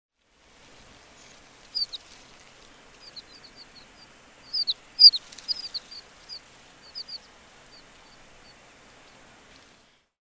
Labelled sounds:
Horned Lark (Eremophila alpestris)
- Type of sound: flight call
- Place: Fiesta Island, San Diego, California, United States
- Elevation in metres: 0
- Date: 2018-11-14 15:10